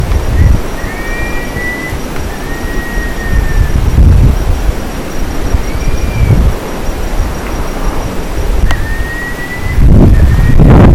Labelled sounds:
Western Striolated Puffbird (Nystalus obamai)
- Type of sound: song
- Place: V/ San Martin Mocoa, Putumayo, Colombia
- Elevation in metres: 1300
- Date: 2015-09-09 12:00
- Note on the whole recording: Esta grabación fue obtenida a partir de la grabación de un video, lamentablemente no fue de buena calidad debido al viento, sin embargo, estos fueron los primeros avistamientos de esta especie para Colombia